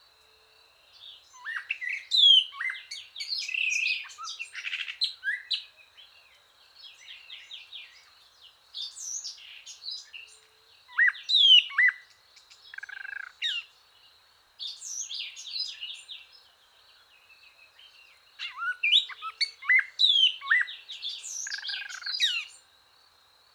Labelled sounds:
Blue Mockingbird (Melanotis caerulescens)
- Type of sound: song